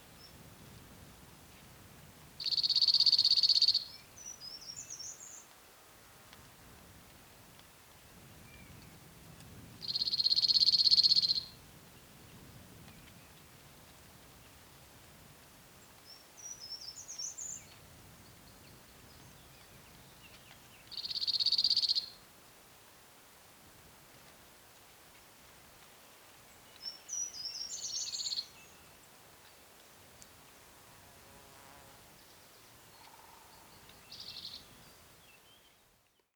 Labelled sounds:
Cirl Bunting (Emberiza cirlus)
- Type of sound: song